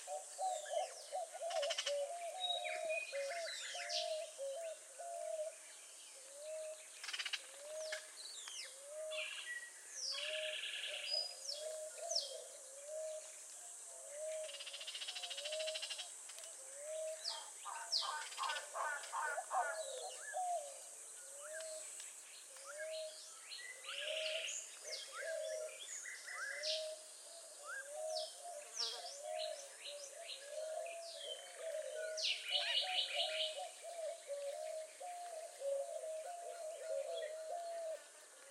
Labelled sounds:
Streak-backed Oriole (Icterus pustulatus)